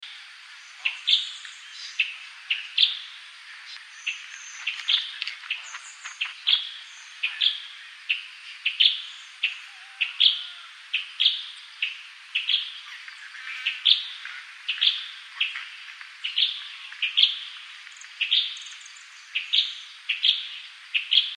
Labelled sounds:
Malagasy Bulbul (Hypsipetes madagascariensis)
- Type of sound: call
- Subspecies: madagascariensis
- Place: Ifaty (Mossa park), ca 26 km N of Toliara, Toliara Prov., Madagascar
- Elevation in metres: 20
- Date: 2010-11-05 16:47